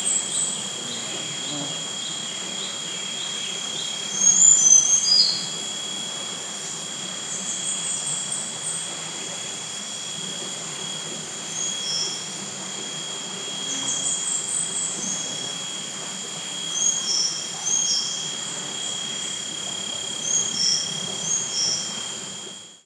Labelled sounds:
Rufous-chested Flycatcher (Ficedula dumetoria)
- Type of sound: song